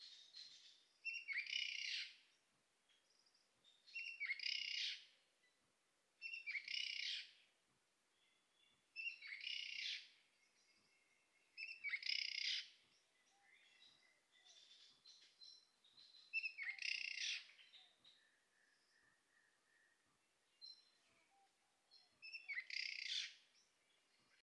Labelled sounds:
Red-billed Blue Magpie (Urocissa erythroryncha)
- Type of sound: call